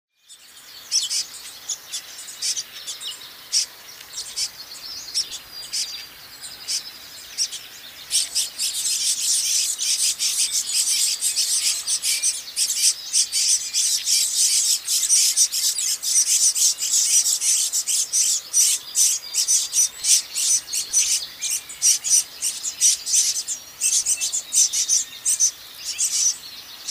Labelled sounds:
House Wren (Troglodytes aedon)
- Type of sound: begging call
- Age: juvenile
- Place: Bird and Butterfly Garden, Tijuana River Valley Regional Park, San Diego Co, California, United States
- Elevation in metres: 10
- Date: 2020-05-16 06:57
- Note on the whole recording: adult entered nest in tree trunk and calling increased